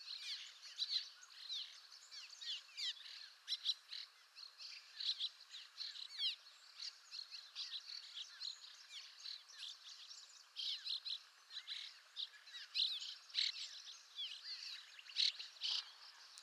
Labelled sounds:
American Cliff Swallow (Petrochelidon pyrrhonota)
- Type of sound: call